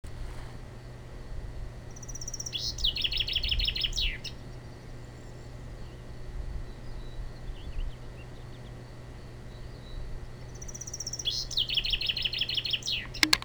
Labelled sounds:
Common Chaffinch (Fringilla coelebs)
- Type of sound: song
- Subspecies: solomkoi
- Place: Donske, Ukraine
- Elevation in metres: 280
- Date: 2018-05-17 09:00
- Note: forest-belts Austrian Pine